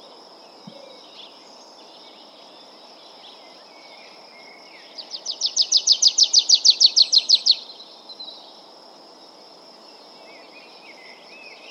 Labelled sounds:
Tree Pipit (Anthus trivialis)
- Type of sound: song